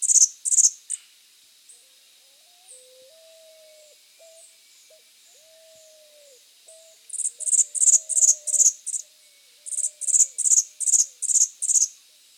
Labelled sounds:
Glittering-throated Emerald (Chionomesa fimbriata)
- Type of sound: dawn song